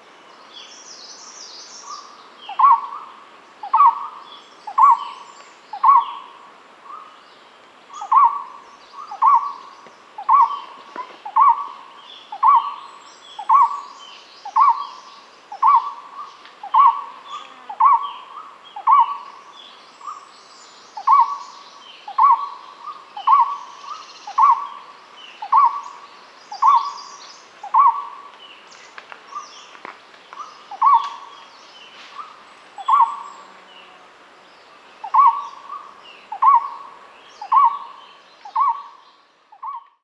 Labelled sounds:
Golden-throated Barbet (Psilopogon franklinii)
- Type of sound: song